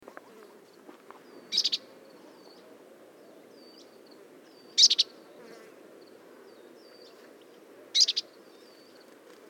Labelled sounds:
Shining Sunbird (Cinnyris habessinicus)
- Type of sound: call
- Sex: male
- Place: Ain Hamran, Oman
- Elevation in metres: 50
- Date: 2010-01-31 09:00
- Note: Calls of perched full summer male. Beautiful bird